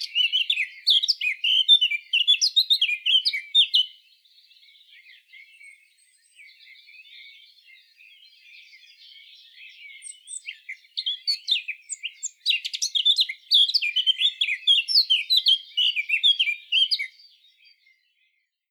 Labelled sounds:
Eurasian Blackcap (Sylvia atricapilla)
- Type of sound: song